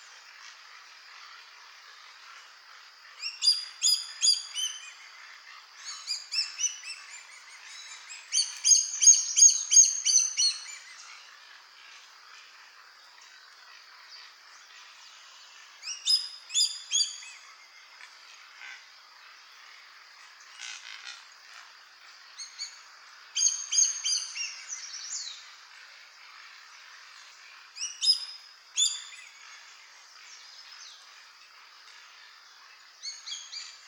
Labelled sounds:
Common Black Hawk (Buteogallus anthracinus)
- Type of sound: song